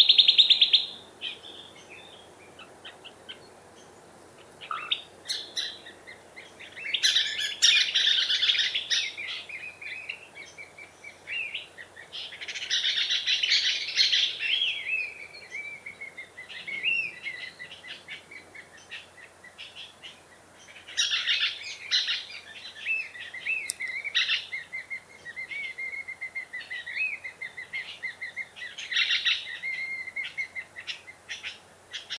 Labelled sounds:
Western Kingbird (Tyrannus verticalis)